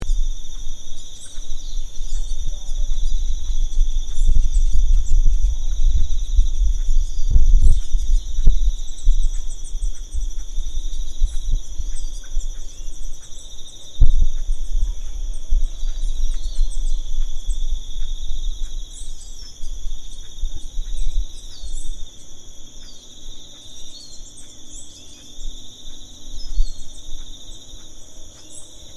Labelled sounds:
Palm Tanager (Thraupis palmarum)
- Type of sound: song
- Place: Ebéjico, Antioquia, Colombia
- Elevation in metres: 1100
- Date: 2017-06-30 10:00
- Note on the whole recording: Same male as XC454497. But five minutes later